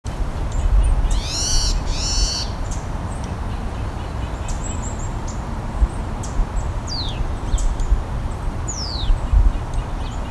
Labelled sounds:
Hutton's Vireo (Vireo huttoni)
- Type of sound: call, song
- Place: Everett, Snohomish County, Washington, United States
- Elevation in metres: 110
- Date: 2020-02-16 09:22